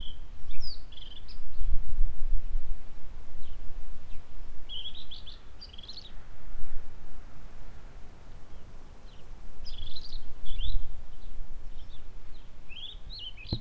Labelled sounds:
Rufous-tailed Scrub Robin (Cercotrichas galactotes)
- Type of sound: song
- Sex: male
- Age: adult
- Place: Ribeira de Maria Delgada, Portugal
- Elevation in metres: 160
- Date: 2022-06-12 10:07